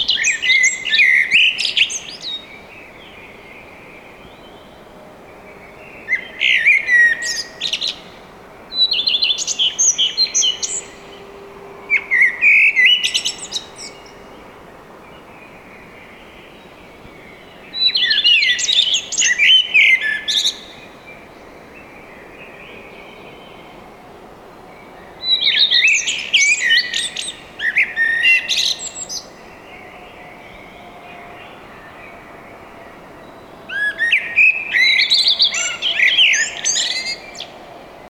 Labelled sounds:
Common Redstart (Phoenicurus phoenicurus)
- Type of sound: song